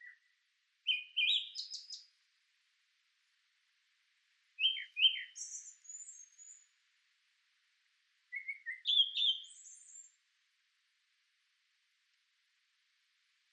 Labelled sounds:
Japanese Thrush (Turdus cardis)
- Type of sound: song